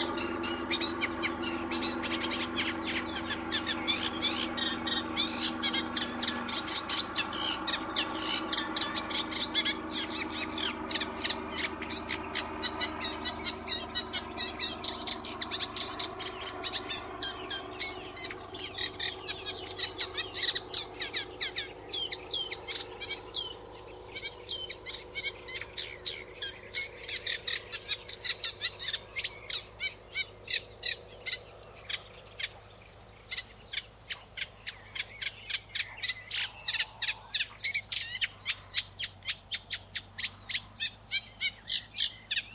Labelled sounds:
Eurasian Reed Warbler (Acrocephalus scirpaceus)
- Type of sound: song